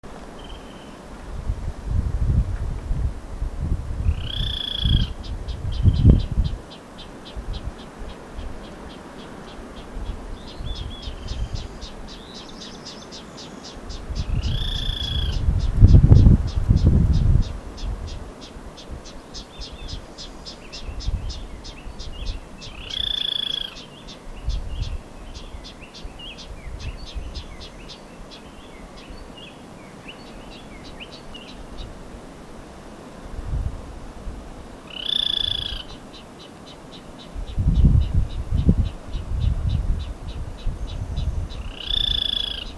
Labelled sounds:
Pale-bellied Tapaculo (Scytalopus griseicollis)
- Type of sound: call
- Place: Sotaquirá, Boyacá, Colombia
- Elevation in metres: 3380
- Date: 2015-02-02 09:10